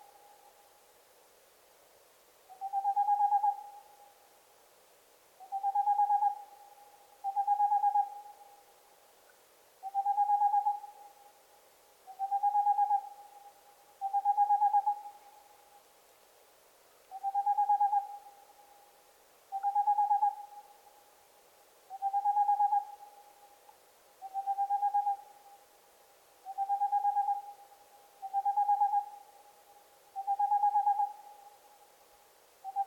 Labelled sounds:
Boreal Owl (Aegolius funereus)
- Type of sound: song